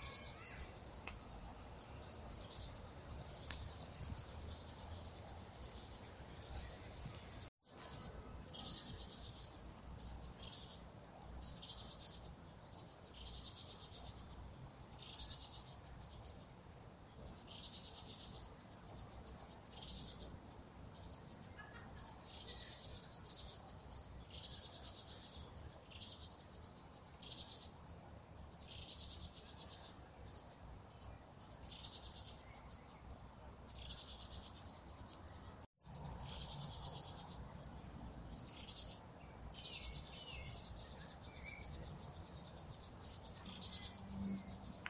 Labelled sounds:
Vinous-throated Parrotbill (Sinosuthora webbiana)